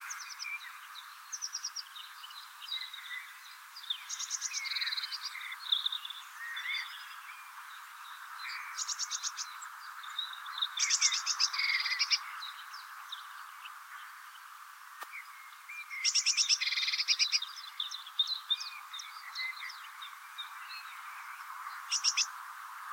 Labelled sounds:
Eurasian Blue Tit (Cyanistes caeruleus)
- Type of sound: alarm call
- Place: Augsburg, Siebentischwald, near Preßmarsches Gut, Germany
- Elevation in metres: 500
- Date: 2016-04-18 11:00
- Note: "2 types of alarm call" -- in mixed forest - at a treelined lane by a great open area -sound was trapped - recorder was fastened there in a apple tree